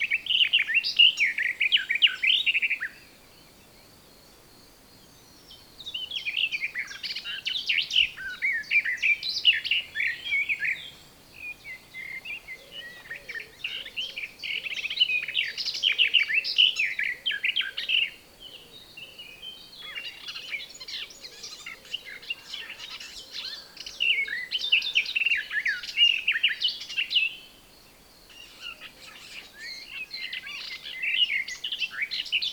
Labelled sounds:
Garden Warbler (Sylvia borin)
- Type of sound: song